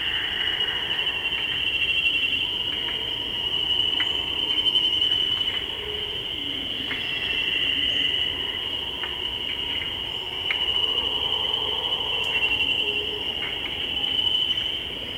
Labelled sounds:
Band-tailed Guan (Penelope argyrotis)
- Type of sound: song